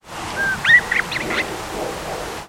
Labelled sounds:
Siberian Jay (Perisoreus infaustus)
- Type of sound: call
- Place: Vittjåkk, Arvidsjaur, Norrbotten, Sweden
- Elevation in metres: 550
- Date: 2018-03-14 07:00